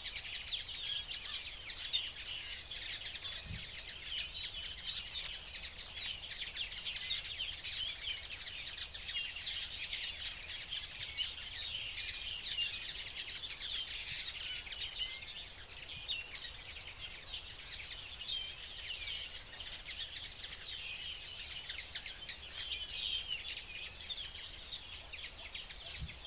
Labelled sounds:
Common Linnet (Linaria cannabina)